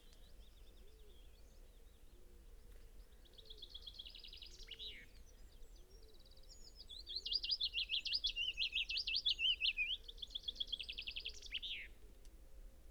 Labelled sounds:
Willow Warbler (Phylloscopus trochilus)
- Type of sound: song